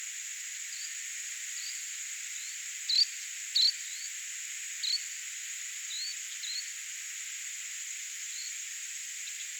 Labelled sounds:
Least Sandpiper (Calidris minutilla)
- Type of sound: call
- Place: Hawk Rise Sanctuary (near Linden), Union County, New Jersey, United States
- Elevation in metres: 0
- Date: 2022-08-08 08:00